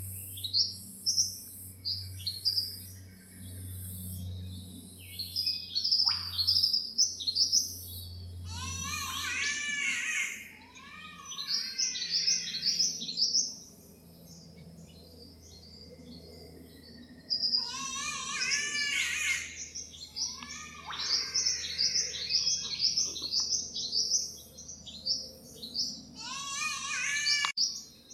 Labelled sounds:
Brown Gerygone (Gerygone mouki)
- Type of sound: song
- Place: Mt Glorious, Australia
- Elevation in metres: 650
- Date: 2021-12-17 11:00